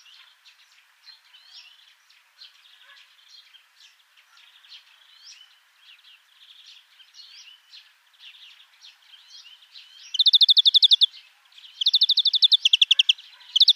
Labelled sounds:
European Greenfinch (Chloris chloris)
- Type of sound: song